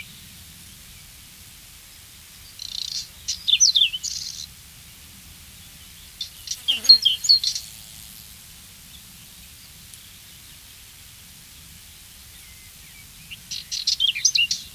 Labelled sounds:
Whinchat (Saxicola rubetra)
- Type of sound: song